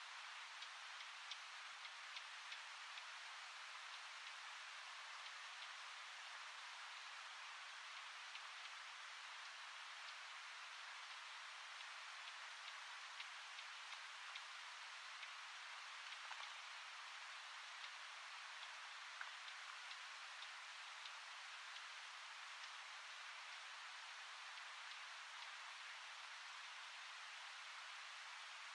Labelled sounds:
Dusky Warbler (Phylloscopus fuscatus)
- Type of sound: call
- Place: Træna, Norway
- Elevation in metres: 0
- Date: 2017-10-08 16:30
- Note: for documentation